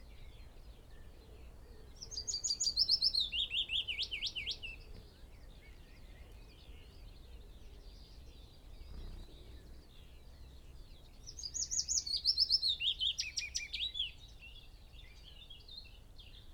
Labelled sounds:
Willow Warbler (Phylloscopus trochilus)
- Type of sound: song